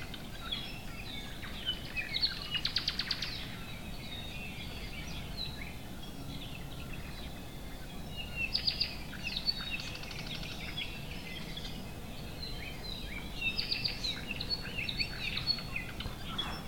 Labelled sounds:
Hawaii Akepa (Loxops coccineus)
- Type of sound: song